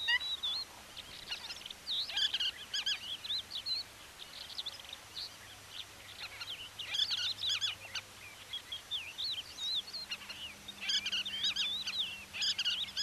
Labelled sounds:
Collared Pratincole (Glareola pratincola)